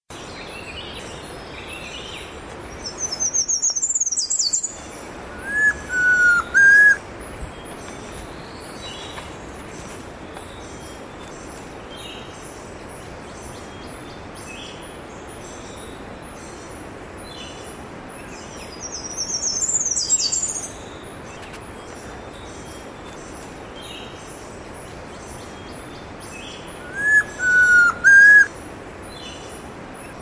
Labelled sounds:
Chestnut-crowned Antpitta (Grallaria ruficapilla)
- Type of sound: song
- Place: La Mucuy, Merida, Venezuela
- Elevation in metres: 2000
- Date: 2007-10-11 00:00